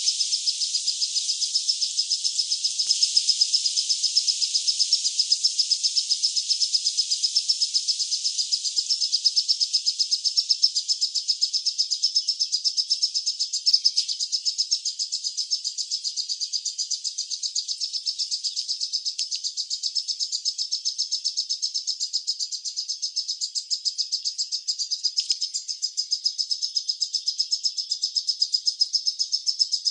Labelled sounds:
Pemba Sunbird (Cinnyris pembae)
- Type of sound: alarm call